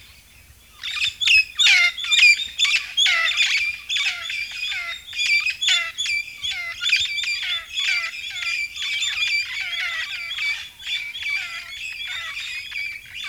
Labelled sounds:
Red-lored Amazon (Amazona autumnalis)
- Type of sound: call